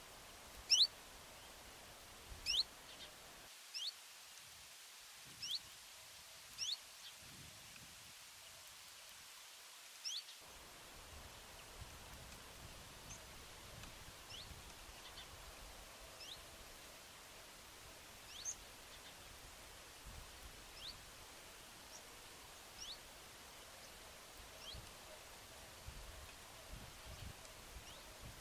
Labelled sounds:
Common Chiffchaff (Phylloscopus collybita)
- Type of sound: call